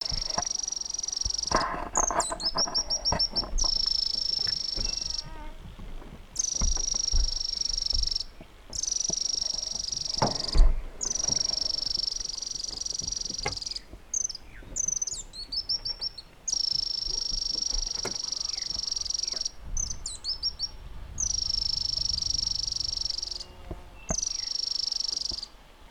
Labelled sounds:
Burnt-necked Eremomela (Eremomela usticollis)
- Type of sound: song
- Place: Kruger NP, South Africa
- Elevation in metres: 280
- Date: 2014-04-10 11:00